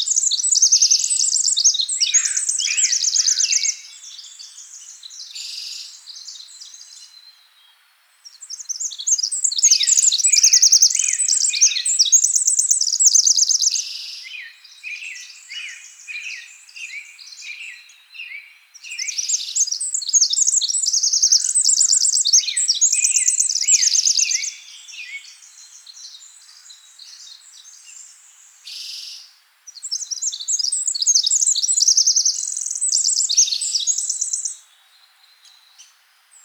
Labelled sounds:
Pacific Wren (Troglodytes pacificus)
- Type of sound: song